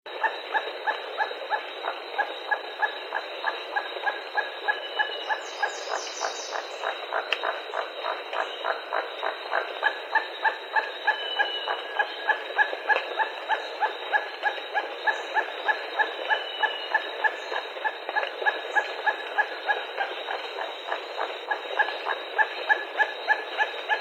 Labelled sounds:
Black-throated Toucanet (Aulacorhynchus atrogularis)
- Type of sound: song
- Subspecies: atrogularis
- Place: Serranía Pilón, Pilón Lajas Biosphere Reserve, Beni, Bolivia
- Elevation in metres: 350
- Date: 1997-06-11 7:58
- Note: Bird was not seen. At 975 m. LNS #88016